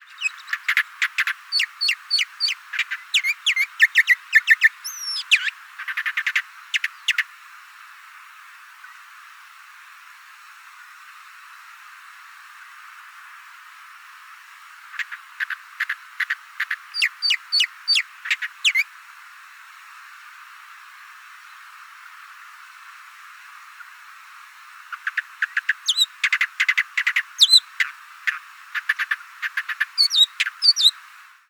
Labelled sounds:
Chilean Mockingbird (Mimus thenca)
- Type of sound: song
- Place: PN Yerba Loca, Chile
- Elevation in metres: 2100
- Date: 2015-09-13 10:00